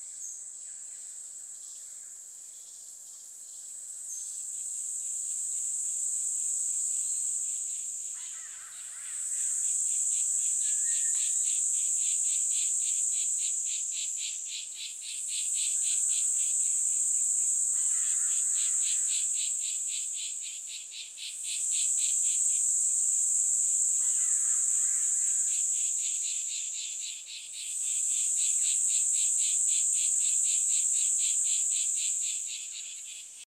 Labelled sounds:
Spotted Catbird (Ailuroedus maculosus)
- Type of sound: call